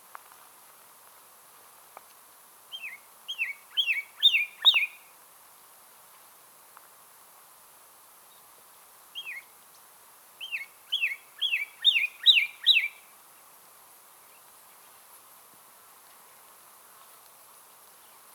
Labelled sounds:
Northern Cardinal (Cardinalis cardinalis)
- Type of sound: song